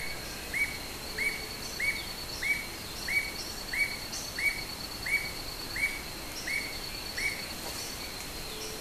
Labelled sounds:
Squirrel Cuckoo (Piaya cayana)
- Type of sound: call, song
- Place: Clevelândia, Clevelândia, Paraná, Brazil
- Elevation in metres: 950
- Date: 2014-12-13 07:58